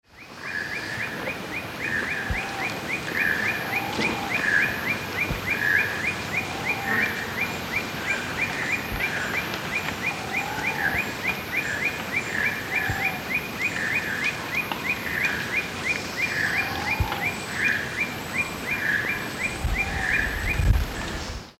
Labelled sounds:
Black-breasted Puffbird (Notharchus pectoralis)
- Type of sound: song
- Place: Esmeraldas: 9 road km SE San Lorenzo, Ecuador
- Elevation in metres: 50
- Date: 2000-01-05